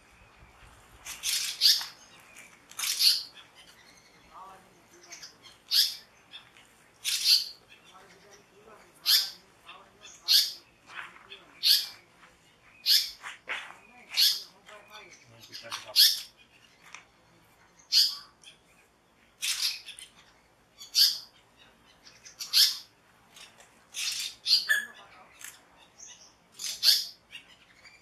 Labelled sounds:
Indian Paradise Flycatcher (Terpsiphone paradisi)
- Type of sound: alarm call